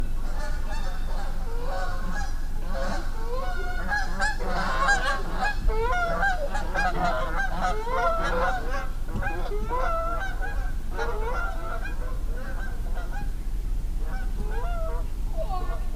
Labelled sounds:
Canada Goose (Branta canadensis)
- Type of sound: flight call
- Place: Nieuwvliet, Sluis, Zeeland, Netherlands
- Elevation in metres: 0
- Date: 2021-10-25 18:52